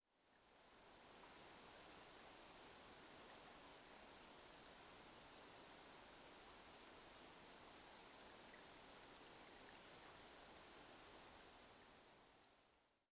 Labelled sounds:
Olive-backed Pipit (Anthus hodgsoni)
- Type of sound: nocturnal flight call
- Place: Robertsfors Ö, Robertsfors Municipality, Västerbottens län, Sweden
- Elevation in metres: 0
- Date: 2023-08-02 23:00